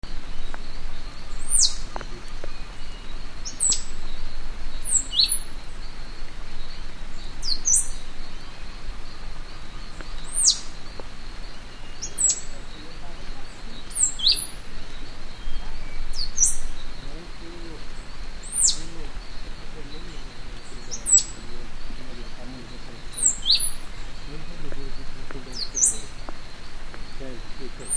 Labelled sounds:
Grey-browed Brushfinch (Arremon assimilis)
- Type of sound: song
- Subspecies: nigrifrons
- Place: Vicentina Road, Alamor, Loja, Ecuador
- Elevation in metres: 1400
- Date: 2008-02-18 07:15